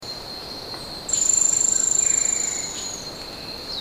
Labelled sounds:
Speckle-chested Piculet (Picumnus steindachneri)
- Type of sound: song
- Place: Affluentes, Peru
- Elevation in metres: 1418
- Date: 2011-09-14